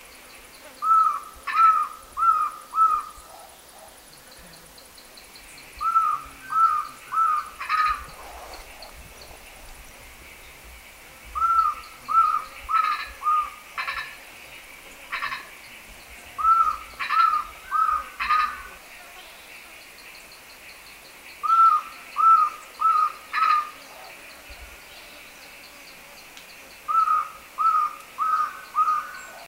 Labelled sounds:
Running Coua (Coua cursor)
- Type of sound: song